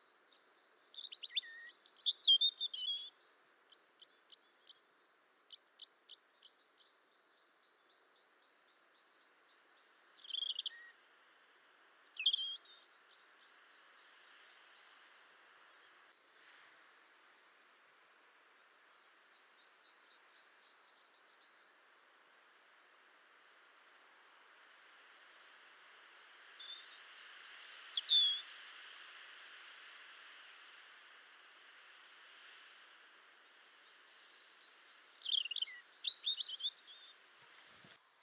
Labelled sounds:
European Robin (Erithacus rubecula)
- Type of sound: song